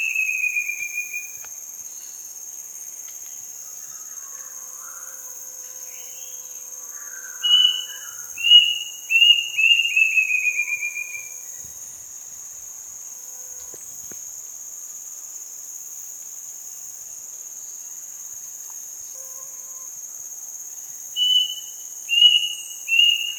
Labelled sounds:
Plaintive Cuckoo (Cacomantis merulinus)
- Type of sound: song